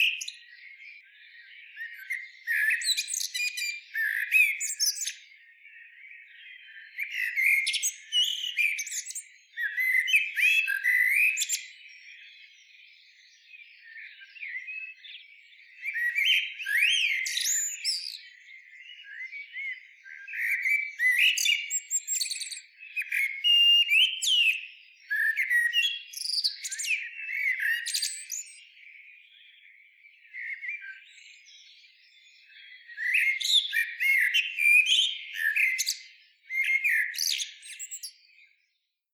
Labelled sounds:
Common Blackbird (Turdus merula)
- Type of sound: song